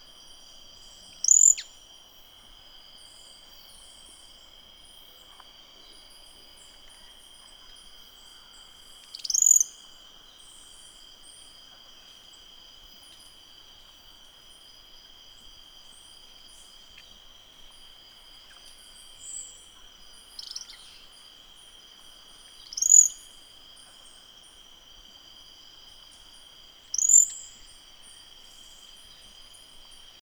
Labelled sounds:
White-bibbed Manakin (Corapipo leucorrhoa)
- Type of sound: lekking